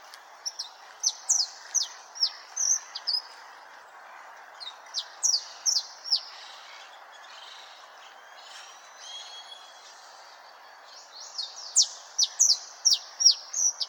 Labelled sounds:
Saffron Finch (Sicalis flaveola)
- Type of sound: song
- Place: Costa del Este, near Panama City, Panama
- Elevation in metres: 0
- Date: 2020-05-26 08:26
- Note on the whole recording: An immature Saffron Finch (bright yellow upper chest, white belly) singing from a palm